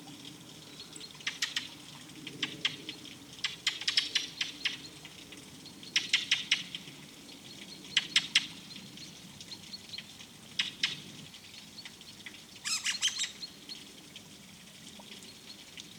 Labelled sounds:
Ring Ouzel (Turdus torquatus)
- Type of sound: call
- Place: Arrondissement de Montbard (near Pouillenay), Côte-d'Or, Bourgogne-Franche-Comté, France
- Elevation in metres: 380
- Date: 2023-04-10 18:36